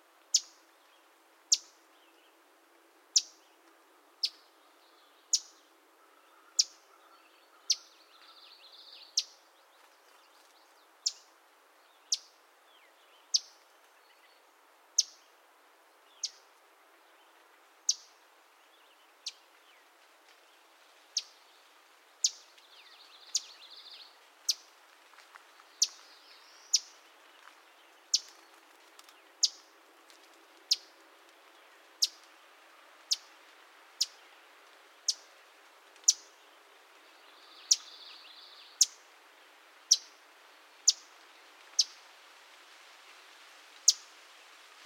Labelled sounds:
Chestnut-sided Warbler (Setophaga pensylvanica)
- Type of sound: alarm call